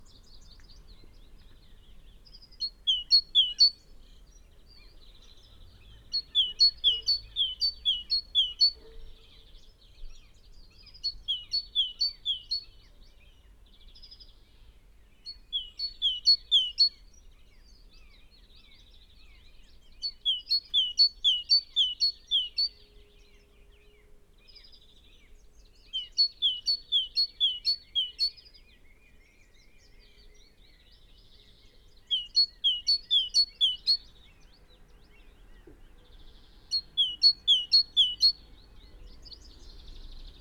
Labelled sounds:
Great Tit (Parus major)
- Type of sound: song
- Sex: male
- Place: Dervaig, Argyll and Bute, Scotland, United Kingdom
- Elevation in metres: 10
- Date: 2015-04-17 07:35